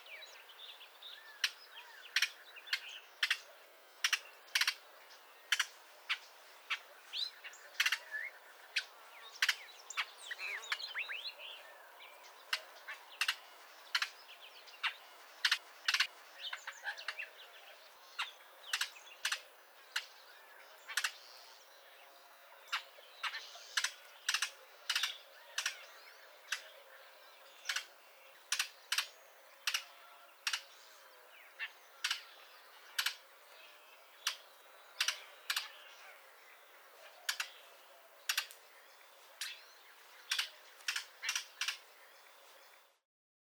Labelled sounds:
Hooded Oriole (Icterus cucullatus)